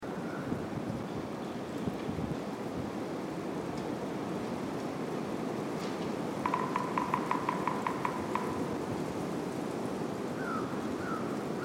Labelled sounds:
Yellow-bellied Sapsucker (Sphyrapicus varius)
- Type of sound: drumming
- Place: Dryden (near Ithaca), Tompkins County, New York, United States
- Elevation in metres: 460
- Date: 2021-04-09 08:00
- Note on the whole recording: It was very windy day, with winds gusting at 15 mph